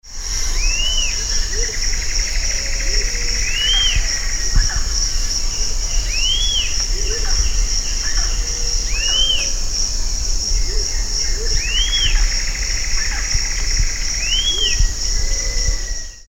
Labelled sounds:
Chestnut-capped Puffbird (Bucco macrodactylus)
- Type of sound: song?
- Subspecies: macrodactylus
- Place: ARCC, Madre de Dios, Peru
- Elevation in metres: 150
- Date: 2009-09-28 07:00
- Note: Not seen well